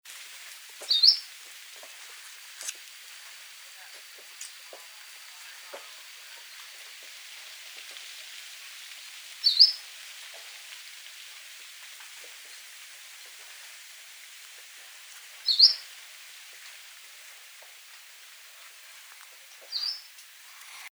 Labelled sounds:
Anianiau (Magumma parva)
- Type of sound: call
- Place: Alaka'i Swamp trail, Kaua'i, Hawaii, United States
- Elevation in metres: 1100
- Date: 2016-04-04 12:00